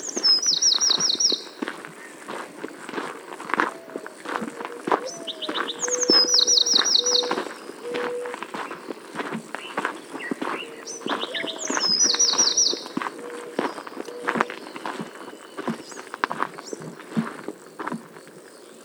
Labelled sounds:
Bewick's Wren (Thryomanes bewickii)